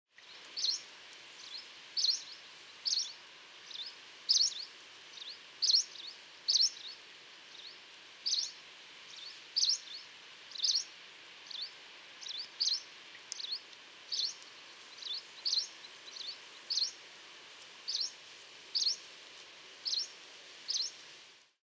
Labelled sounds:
Greenish Warbler (Phylloscopus trochiloides)
- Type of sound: call
- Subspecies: obscuratus
- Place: Beishan National Forest Park, Qinghai, China
- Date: 2019-07-06 10:30